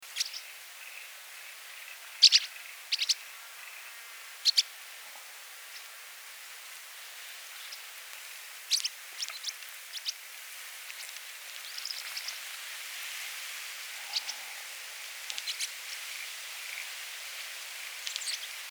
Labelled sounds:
Tree Martin (Petrochelidon nigricans)
- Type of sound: call, flight call
- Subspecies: nigricans
- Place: Melaleuca, Southwest NP Tas, Australia
- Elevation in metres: 0
- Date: 2015-10-31 11:28